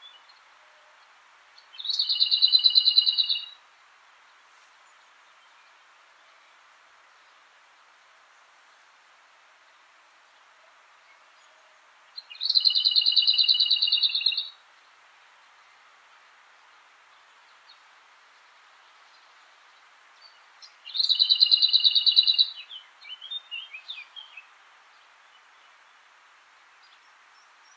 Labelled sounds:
Lesser Whitethroat (Curruca curruca)
- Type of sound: song